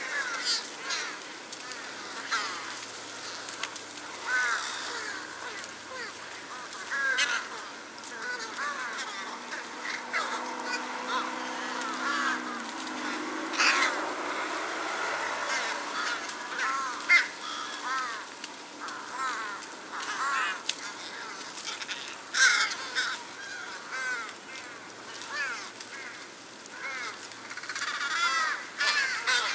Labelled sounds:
American Crow (Corvus brachyrhynchos)
- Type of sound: call